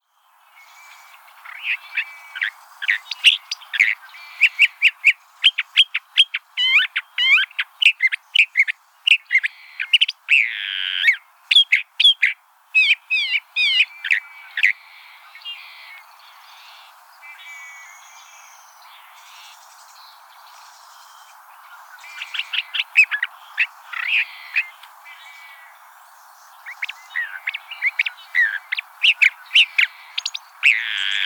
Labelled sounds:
California Thrasher (Toxostoma redivivum)
- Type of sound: song
- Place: United States Oso Flaco Lake, Nipomo, California, United States
- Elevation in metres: 0
- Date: 1998-03-01